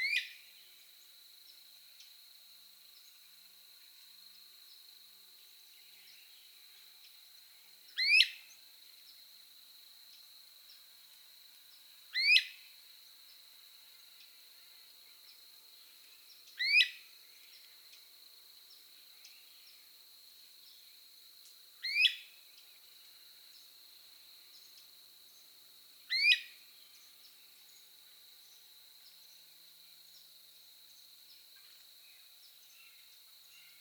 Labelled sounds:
Great Crested Flycatcher (Myiarchus crinitus)
- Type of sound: call